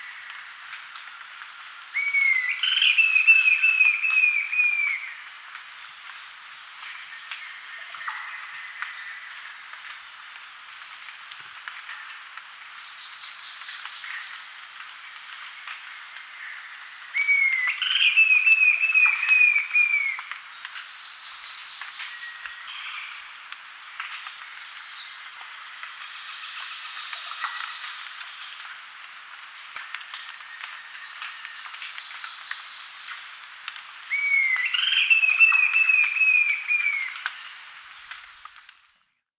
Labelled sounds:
Dusky-tailed Flatbill (Ramphotrigon fuscicauda)
- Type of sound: song